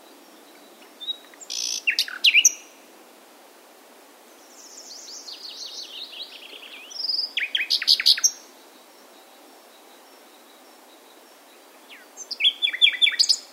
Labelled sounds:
Common Nightingale (Luscinia megarhynchos)
- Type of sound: song